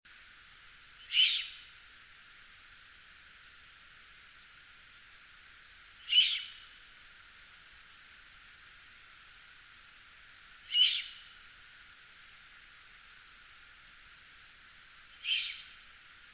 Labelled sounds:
Eurasian Eagle-Owl (Bubo bubo)
- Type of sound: Call from juvenile
- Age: juvenile
- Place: Karlsborg, Västergötland, Sweden
- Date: 2004-07-09